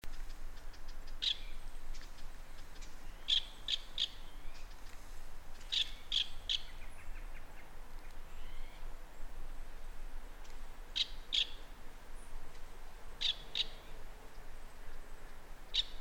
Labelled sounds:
Virginia Rail (Rallus limicola)
- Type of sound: call
- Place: Swan Lake, Victoria, Vancouver Island, BC, Canada
- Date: 2012-11-11 07:52